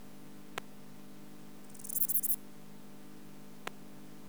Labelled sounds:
Zapatero's Saddle Bush-cricket (Albarracinia zapaterii)
- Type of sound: calling song
- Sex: male
- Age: adult
- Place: Teruel, Sierra de Penaroya, Spain
- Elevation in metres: 1900
- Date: 1980-10-03
- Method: studio recording
- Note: Filename: edza8013_250.wav; light: position-detection lamp; tape no.: R80-6